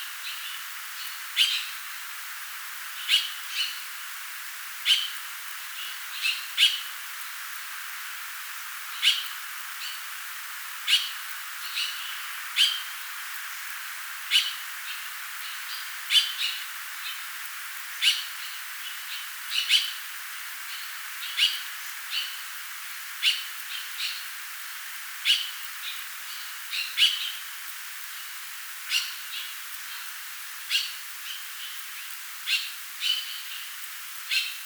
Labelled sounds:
Austral Thrush (Turdus falcklandii)